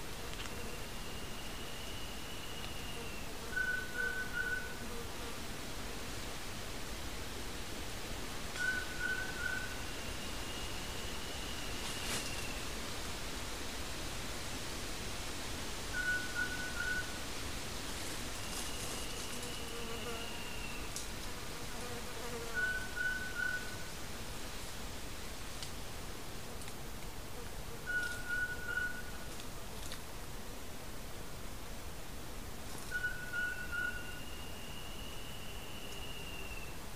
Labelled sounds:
East Brazilian Pygmy Owl (Glaucidium minutissimum)
- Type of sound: song